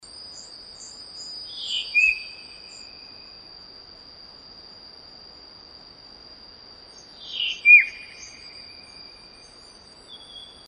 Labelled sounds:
Grey-cheeked Tit-Babbler (Mixornis flavicollis)
- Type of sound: call
- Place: Carita, West Java, Indonesia
- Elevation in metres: 150
- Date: 2009-11-19 08:45